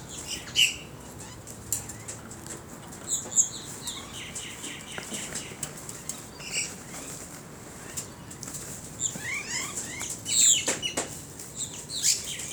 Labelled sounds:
Common Myna (Acridotheres tristis)
- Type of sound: song